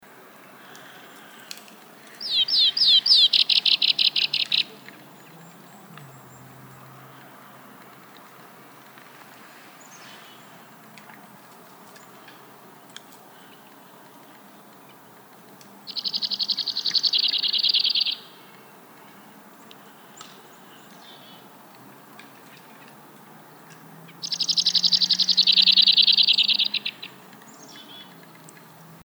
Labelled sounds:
Two-barred Crossbill (Loxia leucoptera)
- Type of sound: call, song
- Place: Bethlehem, Grafton County, New Hampshire, United States
- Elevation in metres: 400
- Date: 2020-02-22 10:30